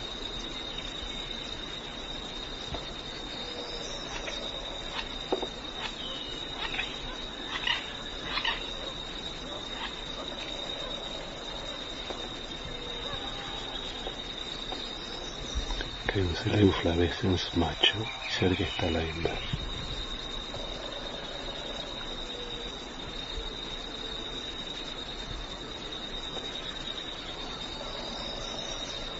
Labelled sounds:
Blond-crested Woodpecker (Celeus flavescens)
- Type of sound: call, drumming
- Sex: female, male
- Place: San Rafael / Tecoha Guasu . Alto Vera, Itapúa Department, Paraguay
- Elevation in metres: 280
- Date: 2001-10-06 06:30
- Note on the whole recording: Calls and drumming of a woodpecker pair perched in different trees. Exact location is Monte San Pedro Mi, at that time within Estancia San Isidro. The monte is surrounded by marshes with mbocayá palms and cattle pastures. The male woodpecker at the end was excavating a hole